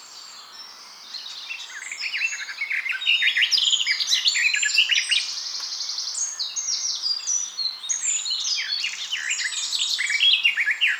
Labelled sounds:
Garden Warbler (Sylvia borin)
- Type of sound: song